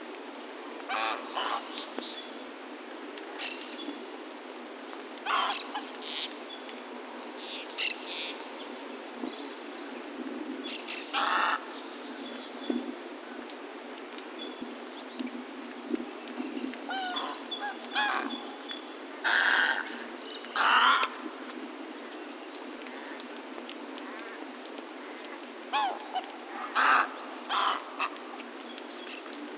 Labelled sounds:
Snowy Egret (Egretta thula)
- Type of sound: call